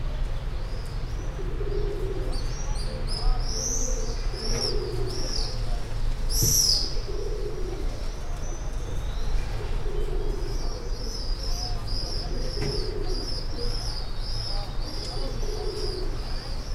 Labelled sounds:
Common Swift (Apus apus)
- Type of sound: flight call